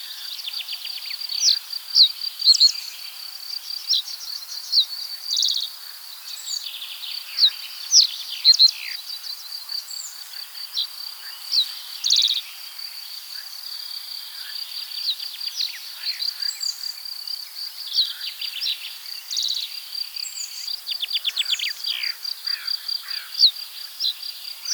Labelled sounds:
Common Reed Bunting (Emberiza schoeniclus)
- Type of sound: song
- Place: near Finning, Landsberg, Oberbayern, Bayern, Germany
- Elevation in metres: 650
- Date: 2016-06-07 11:36